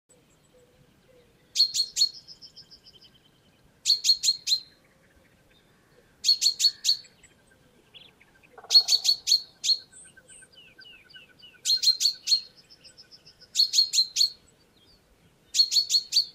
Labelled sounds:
Common Chaffinch (Fringilla coelebs)
- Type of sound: call
- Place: Oder-Spree (near Spreenhagen), Brandenburg, Germany
- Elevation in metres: 40
- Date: 2019-03-24 06:13